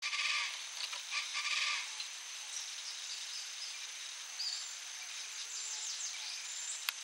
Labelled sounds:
White-bellied Chachalaca (Ortalis leucogastra)
- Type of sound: song
- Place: La Bomba, Suchitoto, Cuscatlan, El Salvador
- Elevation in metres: 260
- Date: 2014-03-08 08:41